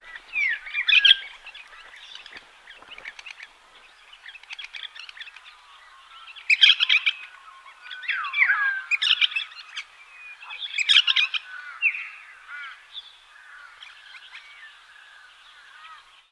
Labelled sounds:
Pale-headed Rosella (Platycercus adscitus)
- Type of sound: call
- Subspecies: palliceps
- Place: Maleny, Sunshine Coast Regional, Queensland, Australia
- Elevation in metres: 420
- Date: 2016-08-28 06:30